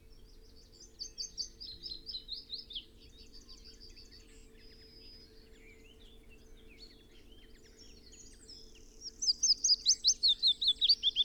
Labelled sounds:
Willow Warbler (Phylloscopus trochilus)